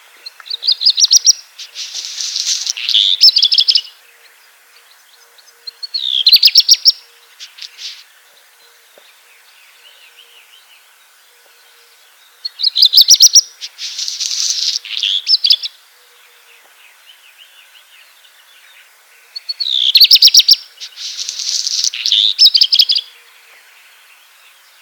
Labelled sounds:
Black Redstart (Phoenicurus ochruros)
- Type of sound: song
- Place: Mourèze, Hérault, Occitanie, France
- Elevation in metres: 280
- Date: 2017-05-08 09:00